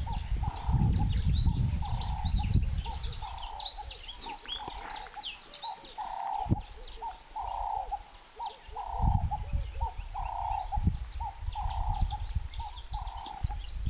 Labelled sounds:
Cape Canary (Serinus canicollis)
- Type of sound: song